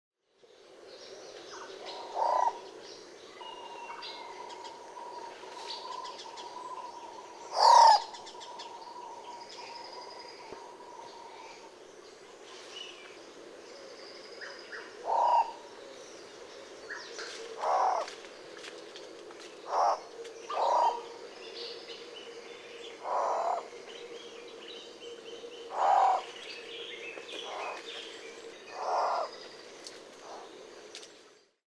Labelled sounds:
Guinea Turaco (Tauraco persa)
- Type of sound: call
- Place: Abuko Nature Reserve, Gambia
- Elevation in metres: 10
- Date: 2018-06-19 08:30